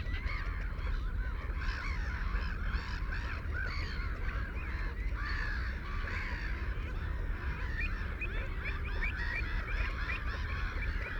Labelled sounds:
Pied Avocet (Recurvirostra avosetta)